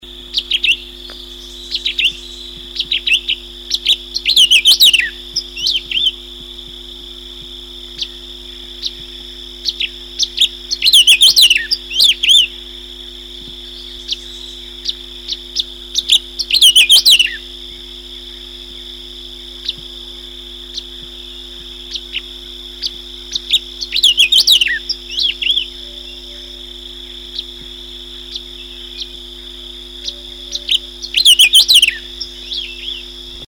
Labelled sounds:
Russet-capped Tesia (Tesia everetti)
- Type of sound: song
- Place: Danau Rana Mese, Flores, Indonesia
- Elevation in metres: 1200
- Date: 2015-06-25 09:30